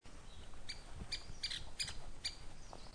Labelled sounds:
Grey-capped Pygmy Woodpecker (Yungipicus canicapillus)
- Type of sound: call
- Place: Doi Lang, Fang District, Chiang Mai, Thailand
- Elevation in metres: 1600
- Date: 2019-01-01 15:30